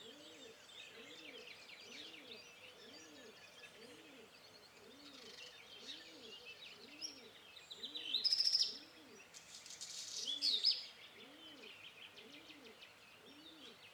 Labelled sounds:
Black Redstart (Phoenicurus ochruros)